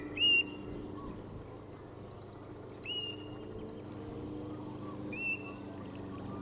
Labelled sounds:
European Golden Plover (Pluvialis apricaria)
- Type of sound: call
- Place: Vains, Manche, Normandie, France
- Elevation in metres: 10
- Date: 2022-03-21 18:00